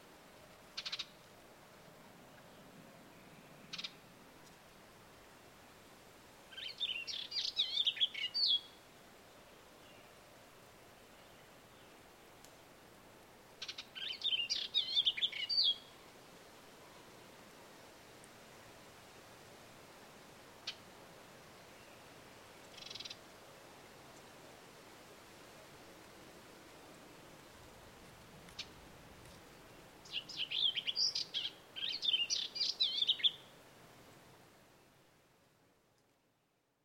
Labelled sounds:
Melodious Warbler (Hippolais polyglotta)
- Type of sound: call, song
- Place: Réserve naturelle des Marais du Vigueiras, Camargue, France
- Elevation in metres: 0
- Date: 2017-06-02 14:00
- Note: Contact calls between two birds while foraging, and short songs